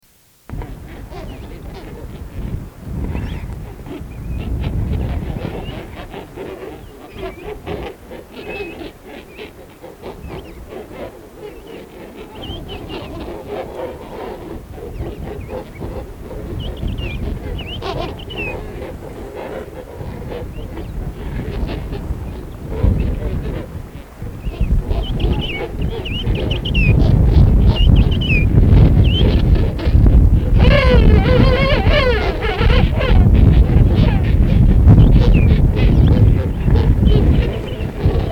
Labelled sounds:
King Penguin (Aptenodytes patagonicus)
- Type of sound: call
- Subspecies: patagonicus
- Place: Volunteer Point, Falkland Islands, United Kingdom
- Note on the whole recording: Previously published on AVoCet as AV7568. Certainty: 100%. ID determined by: seen. GPS: estimate from Wikipedia and Google Earth. digitized from cassette